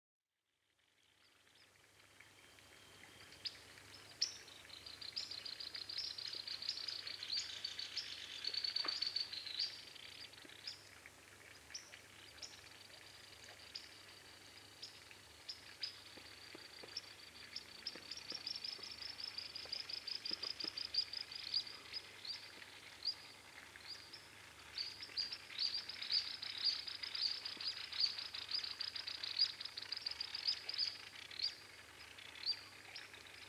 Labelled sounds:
Black-fronted Dotterel (Elseyornis melanops)
- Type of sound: call
- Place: Mount Wood Homestead area, Sturt NP, New South Wales, Australia
- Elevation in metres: 130
- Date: 2020-08-27 23:30
- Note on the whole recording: Several birds calling at night